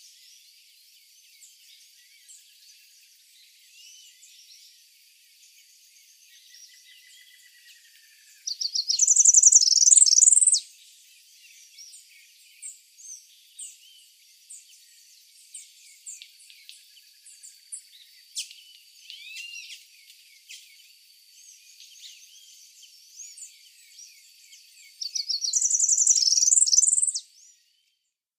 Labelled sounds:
Tropical Parula (Setophaga pitiayumi)
- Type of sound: song